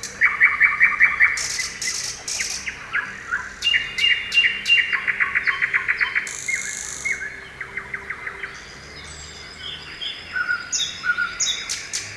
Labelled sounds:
Thrush Nightingale (Luscinia luscinia)
- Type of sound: song